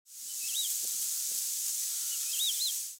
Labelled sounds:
Woodlark (Lullula arborea)
- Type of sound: flight call
- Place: Peille, Alpes-Maritimes, Provence-Alpes-Côte d'Azur, France
- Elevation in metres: 1000
- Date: 2011-05-08 18:00